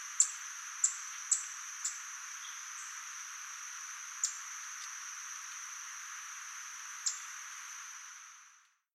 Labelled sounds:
Tropical Parula (Setophaga pitiayumi)
- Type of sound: call
- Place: Mindo, Pichincha, Ecuador
- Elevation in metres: 1200
- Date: 2015-02-03 11:00